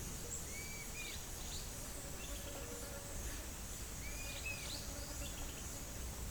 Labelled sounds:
Yellow-crowned Tyrannulet (Tyrannulus elatus)
- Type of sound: song
- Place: Linha C-30, Canutama, AM, Brazil
- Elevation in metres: 90
- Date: 2023-08-06 9:35